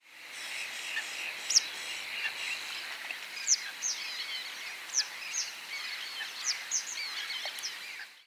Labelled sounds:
Citrine Wagtail (Motacilla citreola)
- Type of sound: flight call
- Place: Aardlapalu, Kastre Rural Municipality, Tartu maakond, Estonia
- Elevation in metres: 30
- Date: 2020-07-07 06:00
- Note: There was a juvenile and a female present